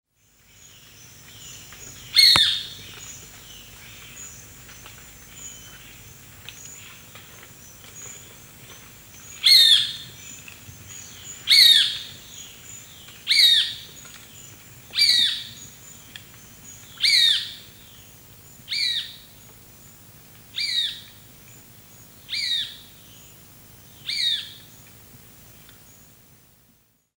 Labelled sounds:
Great Kiskadee (Pitangus sulphuratus)
- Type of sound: call
- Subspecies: sulphuratus
- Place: Sucumbíos: 'Sacha Lodge', n bank Río Napo, Ecuador
- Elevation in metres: 230
- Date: 1996-12-07 07:20